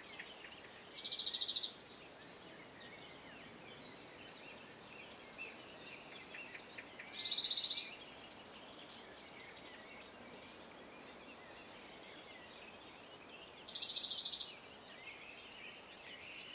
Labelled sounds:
Western Bonelli's Warbler (Phylloscopus bonelli)
- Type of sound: song